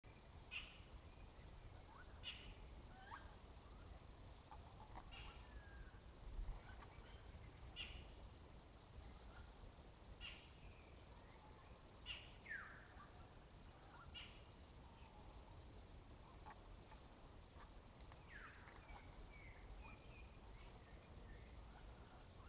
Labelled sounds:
Great Slaty Woodpecker (Mulleripicus pulverulentus)
- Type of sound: call
- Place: Thakurdwara, Bardiya, Nepal
- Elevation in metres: 180
- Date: 2017-01-11 14:38